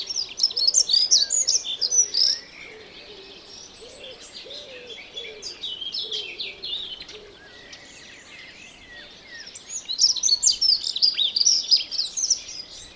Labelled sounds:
Dunnock (Prunella modularis)
- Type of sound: song
- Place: Gedser, Danmarksgade, Denmark
- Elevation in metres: 8
- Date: 2017-05-21 06:01
- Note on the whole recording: Song during second clutch period where song is less intense